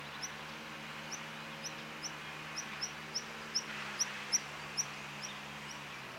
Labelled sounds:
Black Redstart (Phoenicurus ochruros)
- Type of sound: call
- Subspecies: gibraltariensis
- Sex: male
- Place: Riehen, Basel-Stadt, Basel-Stadt, Switzerland
- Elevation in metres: 300
- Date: 2022-05-17 09:10
- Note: part of XC724907